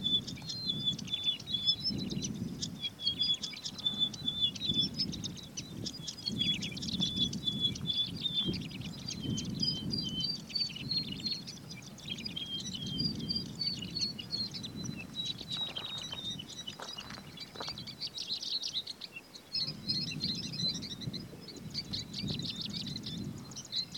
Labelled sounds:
Melodious Lark (Mirafra cheniana)
- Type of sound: song